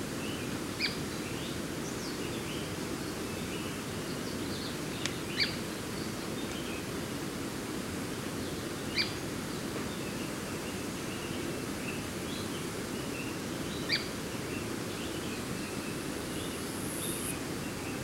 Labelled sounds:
Sulphur-bellied Tyrannulet (Mecocerculus minor)
- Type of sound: dawn song